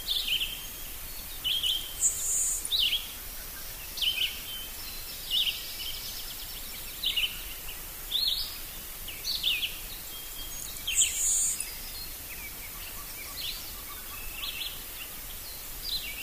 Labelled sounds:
Red-eyed Vireo (Vireo olivaceus)
- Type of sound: song